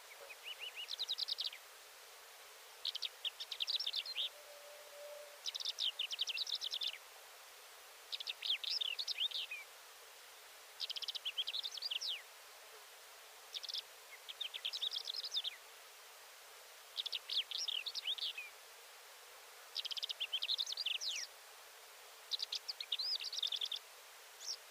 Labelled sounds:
Greater Short-toed Lark (Calandrella brachydactyla)
- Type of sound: call